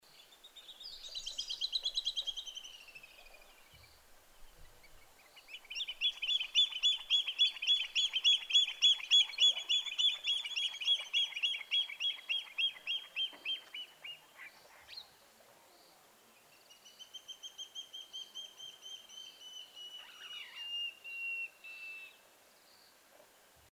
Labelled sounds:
Water Thick-knee (Burhinus vermiculatus)
- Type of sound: call
- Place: Mpala Safari Lodge, South Africa
- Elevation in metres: 360
- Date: 2018-11-12 07:34